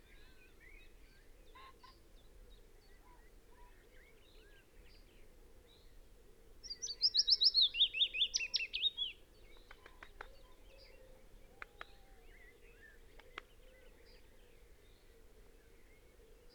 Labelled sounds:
Willow Warbler (Phylloscopus trochilus)
- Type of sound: song